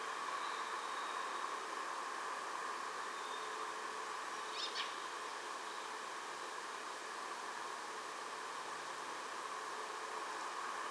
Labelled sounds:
Fieldfare (Turdus pilaris)
- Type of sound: nocturnal flight call
- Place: Premià de Mar, Spain
- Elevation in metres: 0
- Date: 2022-12-18 02:30